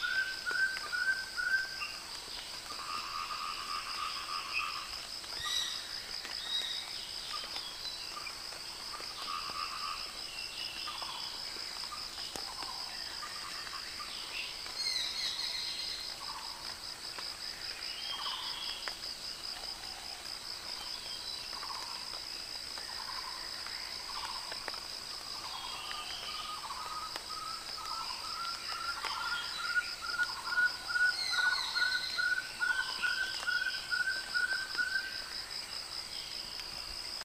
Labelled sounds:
Taiwan Partridge (Arborophila crudigularis)
- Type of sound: song